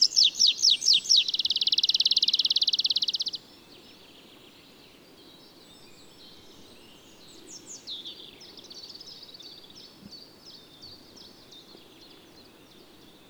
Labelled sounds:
Tree Pipit (Anthus trivialis)
- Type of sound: song